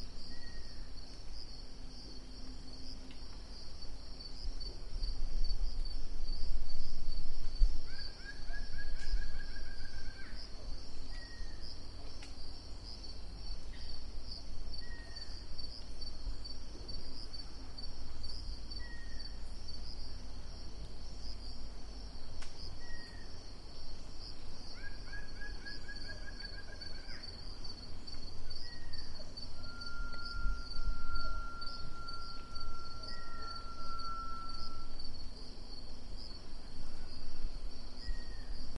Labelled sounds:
Brazilian Tinamou (Crypturellus strigulosus)
- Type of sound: song